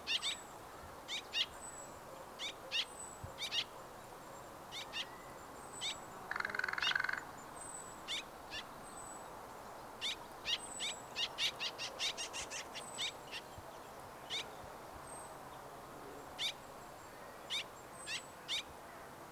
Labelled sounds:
Red-rumped Swallow (Cecropis daurica)
- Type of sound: call